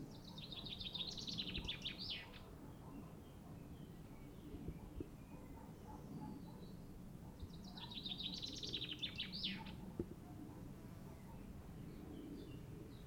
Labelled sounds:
Common Chaffinch (Fringilla coelebs)
- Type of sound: song